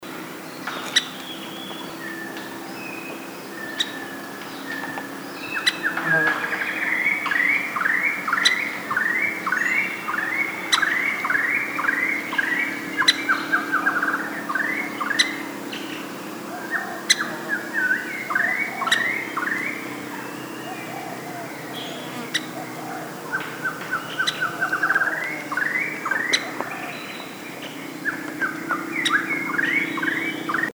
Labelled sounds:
Grey-capped Pygmy Woodpecker (Yungipicus canicapillus)
- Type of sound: call
- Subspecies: delacouri
- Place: Tmat Boey, Preah Vihear Province, Cambodia
- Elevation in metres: 70
- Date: 2013-03-07 06:30
- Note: Calling at a nest hole